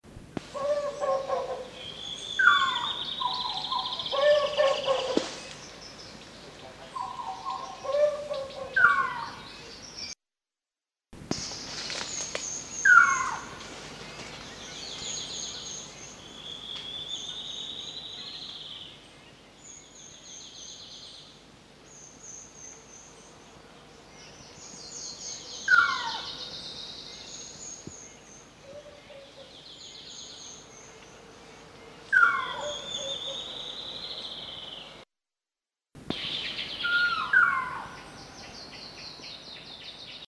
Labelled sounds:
Red-breasted Coua (Coua serriana)
- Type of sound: song
- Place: ca 4.5 km NNE of Perinet, Toamasina Prov., Madagascar
- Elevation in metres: 950
- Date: 2001-11-15